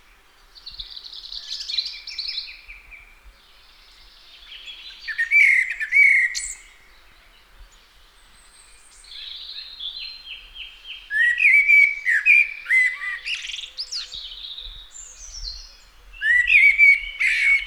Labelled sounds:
Common Blackbird (Turdus merula)
- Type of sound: song